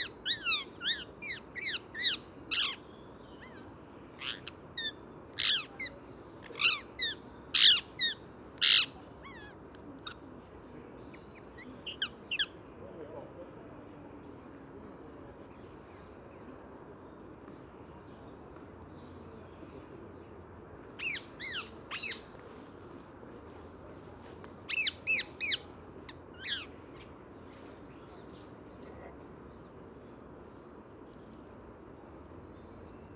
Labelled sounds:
Rose-ringed Parakeet (Psittacula krameri)
- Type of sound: song